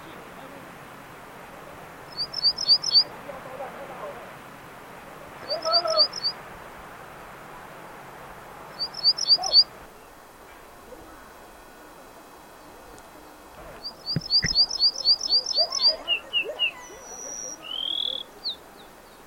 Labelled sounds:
Rosy Pipit (Anthus roseatus)
- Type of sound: song